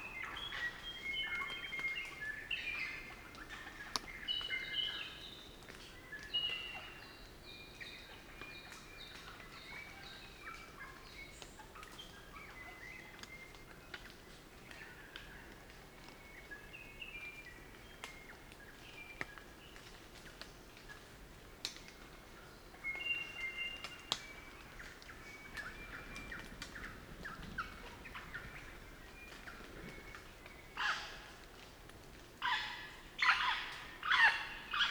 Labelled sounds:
Crimson Rosella (Platycercus elegans)